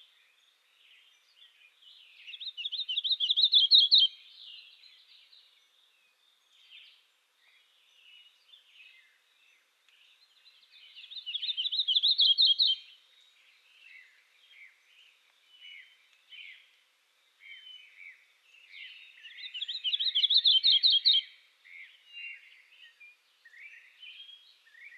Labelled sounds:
Painted Whitestart (Myioborus pictus)
- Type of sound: song